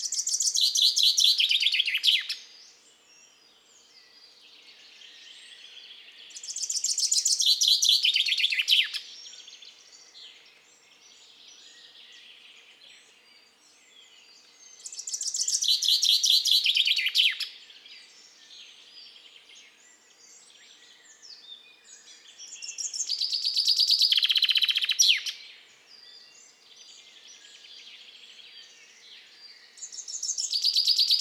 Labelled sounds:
Common Chaffinch (Fringilla coelebs)
- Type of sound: song